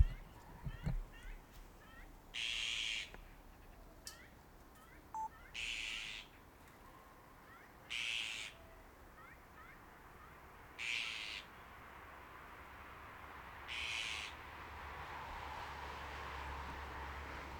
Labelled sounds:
Azure-winged Magpie (Cyanopica cyanus)
- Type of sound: fooding
- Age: adult
- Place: Qing Dao Shi, Shan Dong Sheng, China
- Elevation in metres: 10
- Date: 2024-02-25 15:00